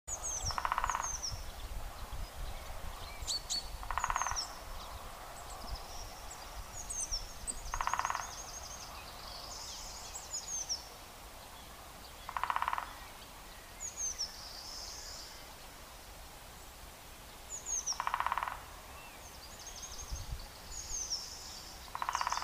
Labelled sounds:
Great Spotted Woodpecker (Dendrocopos major)
- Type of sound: drumming
- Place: arroyo algarbe, hinojos, huelva, andalucía, Spain
- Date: 2016-03-26